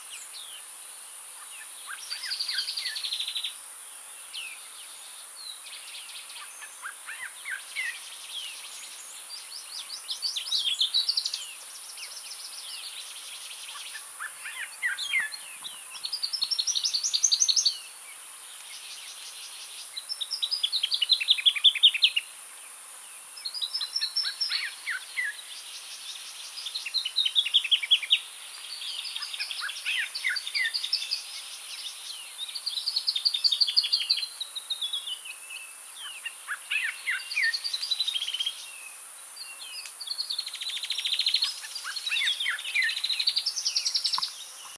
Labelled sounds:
Brown Woodland Warbler (Phylloscopus umbrovirens)
- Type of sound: song